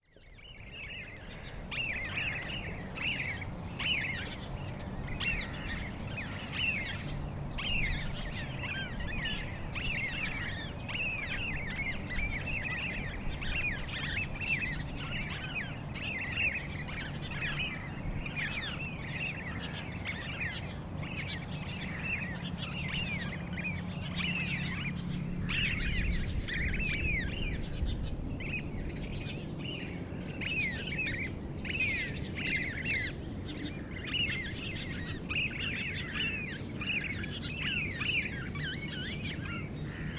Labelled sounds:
Grey Hypocolius (Hypocolius ampelinus)
- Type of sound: call
- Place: Lulu Island, Abu Dhabi, United Arab Emirates
- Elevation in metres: 0
- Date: 2015-03-20 08:00